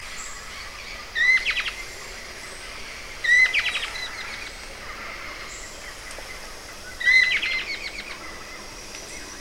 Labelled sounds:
Imeri Warbling Antbird (Hypocnemis flavescens)
- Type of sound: call
- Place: El Pauji road, Bolivar, Venezuela
- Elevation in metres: 750
- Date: 2002-07-31 09:00
- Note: ID certainty 80%. (Archiv. tape 156 side B track 22 seq. A)